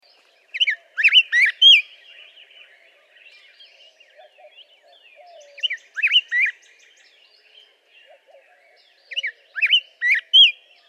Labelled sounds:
Yellow Grosbeak (Pheucticus chrysopeplus)
- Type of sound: song
- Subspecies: dilutus
- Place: Parque La Colorada, Álamos, Sonora, Mexico
- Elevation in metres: 400
- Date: 2019-07-26 05:39
- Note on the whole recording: song of a one-year-old male singing from inside the canopy of an emergent 12 m TDF tree